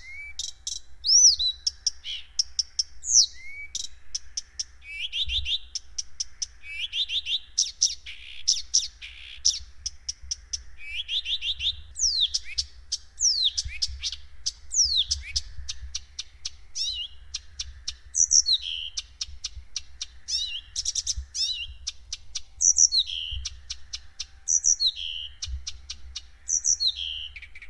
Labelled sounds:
Blyth's Reed Warbler (Acrocephalus dumetorum)